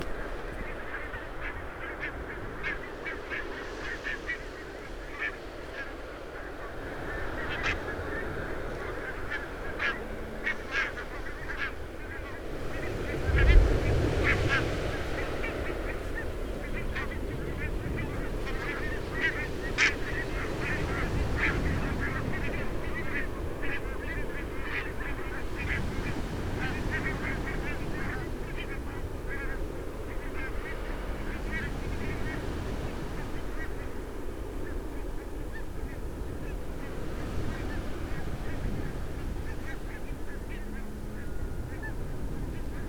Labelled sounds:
Barnacle Goose (Branta leucopsis)
- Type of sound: flight call
- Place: Suffolk Coastal District (near Saxmundham), Suffolk, England, United Kingdom
- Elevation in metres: 0
- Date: 2012-09-12 06:07